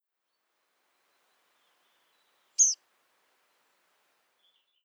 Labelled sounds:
Tree Pipit (Anthus trivialis)
- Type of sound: flight call
- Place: Kabli Bird Observatory, Estonia
- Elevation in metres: 10
- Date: 2021-09-22 09:00